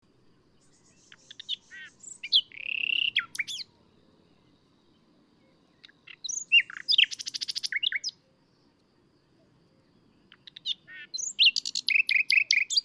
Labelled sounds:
Common Nightingale (Luscinia megarhynchos)
- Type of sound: song
- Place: Cudrefin VD, Switzerland
- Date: 2007-05-03